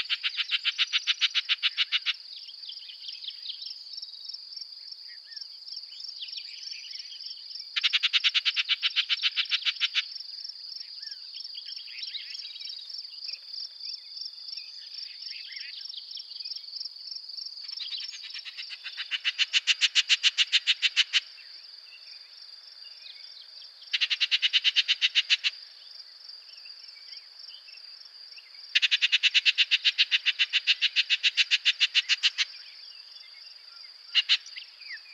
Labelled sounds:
Bullock's Oriole (Icterus bullockii)